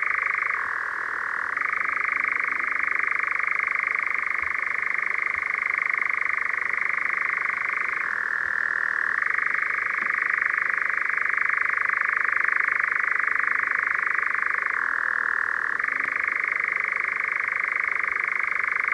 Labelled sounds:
European Nightjar (Caprimulgus europaeus)
- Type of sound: song